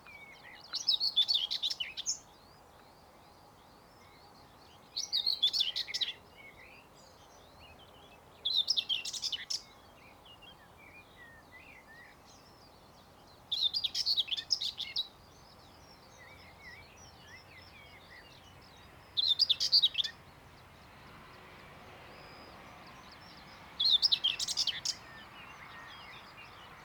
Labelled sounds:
Common Whitethroat (Curruca communis)
- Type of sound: song